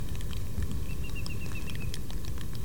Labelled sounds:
Eurasian Whimbrel (Numenius phaeopus)
- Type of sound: flight call, nocturnal flight call
- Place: Great Britain (near Hunmanby), North Yorkshire, England, United Kingdom
- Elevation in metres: 60
- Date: 2021-04-28 00:27